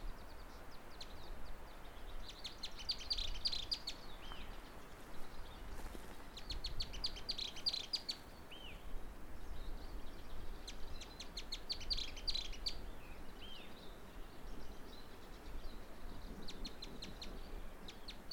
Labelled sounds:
Buff-winged Cinclodes (Cinclodes fuscus)